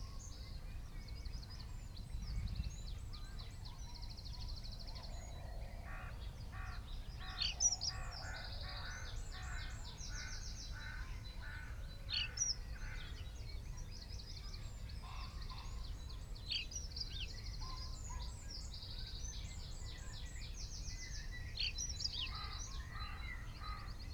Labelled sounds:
Dunnock (Prunella modularis)
- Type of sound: song